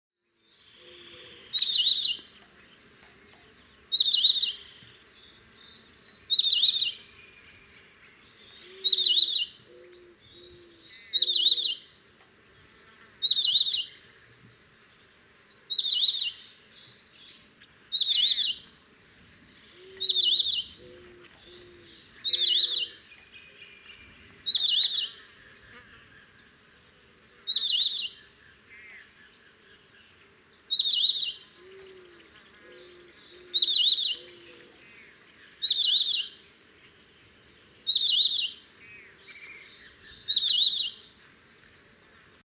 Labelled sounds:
Many-colored Chaco Finch (Saltatricula multicolor)
- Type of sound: song
- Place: San Jose de las Salinas, Córdoba, Argentina
- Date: 2013-10-11 06:30
- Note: Also: Eared Dove